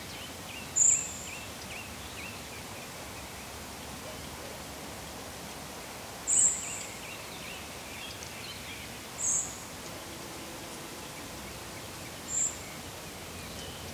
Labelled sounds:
Common Blackbird (Turdus merula)
- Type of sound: alarm call
- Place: Arrondissement de Montbard (near Pouillenay), Côte-d'Or, Bourgogne-Franche-Comté, France
- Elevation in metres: 380
- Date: 2023-05-05 21:12